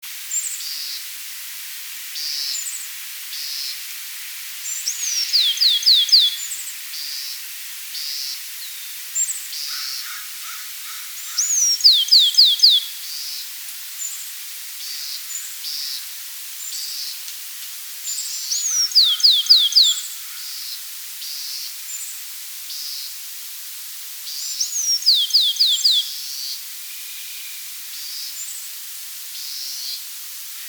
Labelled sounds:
Bewick's Wren (Thryomanes bewickii)
- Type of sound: call, song
- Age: adult
- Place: 2310 North Wygant Street, North Portland, Multnomah County, Oregon, United States
- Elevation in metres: 60
- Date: 2020-04-15 12:52